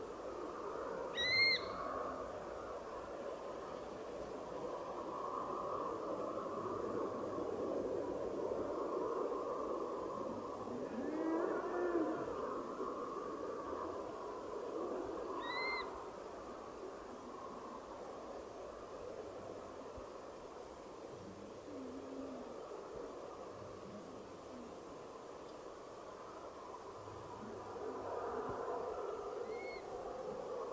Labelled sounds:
Little Grebe (Tachybaptus ruficollis)
- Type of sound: nocturnal flight call
- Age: adult
- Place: Upper Rathduff, Cork, County Cork, Ireland
- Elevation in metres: 160
- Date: 2023-04-07 04:00